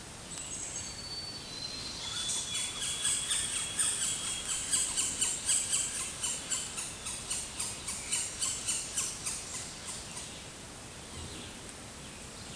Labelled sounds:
Yellow-bellied Sapsucker (Sphyrapicus varius)
- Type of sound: call, drumming
- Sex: male
- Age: adult
- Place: Marais Des Carouges, Amherst, Les Laurentides, Quebec, Canada
- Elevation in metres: 280
- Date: 2023-07-05 07:53
- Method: in the hand